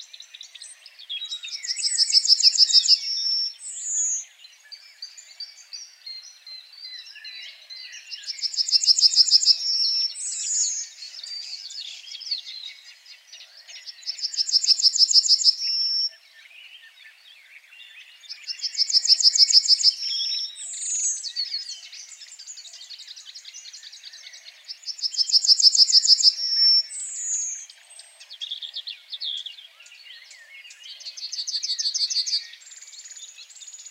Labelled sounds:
Yellowhammer (Emberiza citrinella)
- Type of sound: song